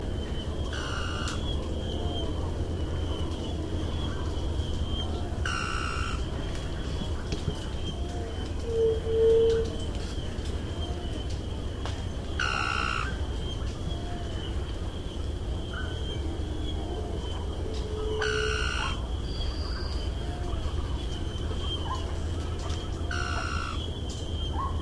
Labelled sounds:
Northern Bentbill (Oncostoma cinereigulare)
- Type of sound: song
- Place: Ixhuatlan del Sureste, Veracruz, Mexico
- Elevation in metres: 30
- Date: 2016-06-02 09:00